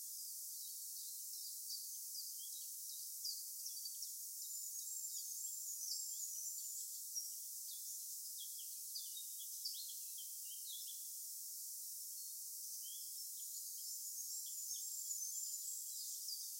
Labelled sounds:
Goldcrest (Regulus regulus)
- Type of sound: song